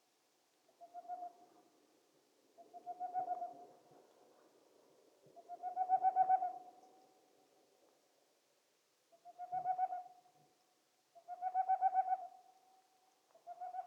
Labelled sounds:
Boreal Owl (Aegolius funereus)
- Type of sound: song